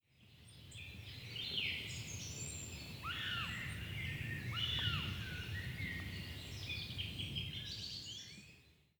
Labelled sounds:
Northern Goshawk (Accipiter gentilis)
- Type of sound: call, wailing call
- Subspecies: gentilis
- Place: Naturpark Stromberg-Heuchelberg, Baden-Württemberg, Germany
- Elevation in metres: 400
- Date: 2020-05-17 05:40